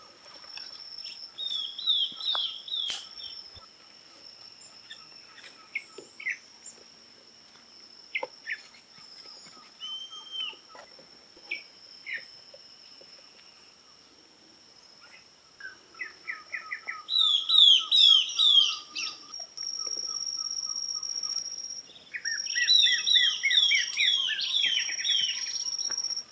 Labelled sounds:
Dusky-capped Woodcreeper (Lepidocolaptes fuscicapillus)
- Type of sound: song
- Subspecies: layardi
- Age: adult
- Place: Sinop, Cascalheiras - Mato Grosso, Brazil
- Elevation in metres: 340
- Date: 2022-09-22 7:43
- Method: in the hand